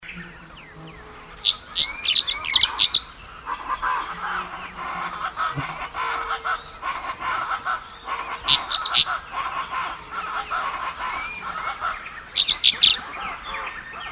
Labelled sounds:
Brown-chested Martin (Progne tapera)
- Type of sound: song
- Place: South of Pixaim, Mato Grosso, Brazil
- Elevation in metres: 110
- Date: 2000-09-20 06:40
- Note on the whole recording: beside Transpantaneira - group of 5 birds